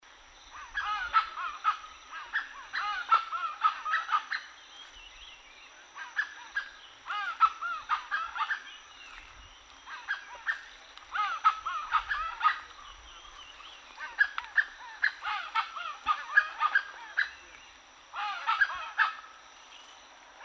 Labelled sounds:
Grey Junglefowl (Gallus sonneratii)
- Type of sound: Male-female, call, song
- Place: Cotigao Wildlife Sanctuary, South Goa, Goa, India
- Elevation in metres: 550
- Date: 2017-07-23 08:00